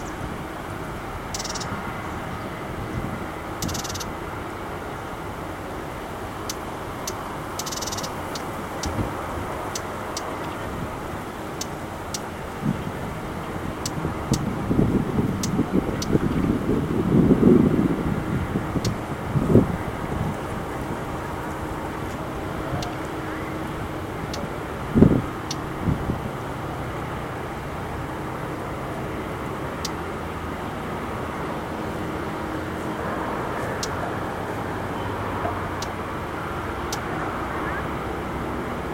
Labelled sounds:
Lesser Whitethroat (Curruca curruca)
- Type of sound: alarm call, call
- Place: El Gouna, Hurghada, Qesm Hurghada, Red Sea Governorate, Egypt
- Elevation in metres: 10
- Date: 2017-03-05 13:30